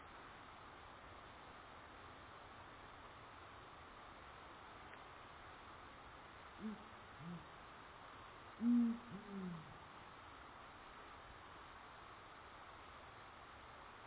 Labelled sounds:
Blakiston's Fish Owl (Bubo blakistoni)
- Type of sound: duet
- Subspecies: doerriesi
- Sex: female, male
- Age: adult
- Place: Leonovka, Terneysky District, Primorskiy kray, Russian Federation
- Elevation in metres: 150
- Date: 2009-03-13 20:52